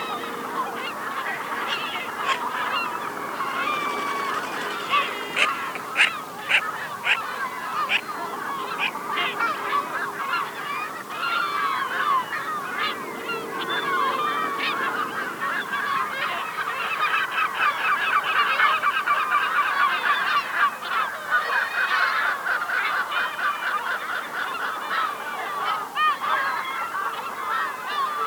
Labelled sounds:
Kelp Gull (Larus dominicanus)